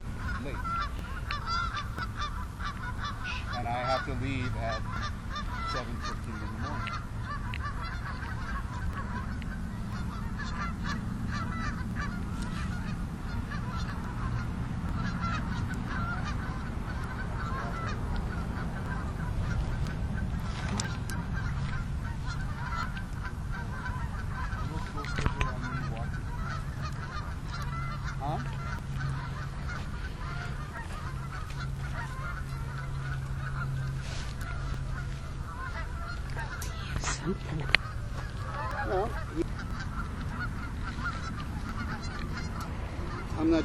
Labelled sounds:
Canada Goose (Branta canadensis)
- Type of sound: flight call
- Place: Rockefeller State Park Preserve, Sleepy Hollow, New York, United States
- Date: 2011-03-07 14:00
- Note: Small flock flying around